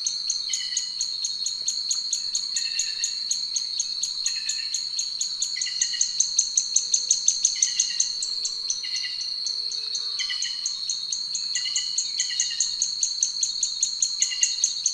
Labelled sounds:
Ochre-breasted Foliage-gleaner (Anabacerthia lichtensteini)
- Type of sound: song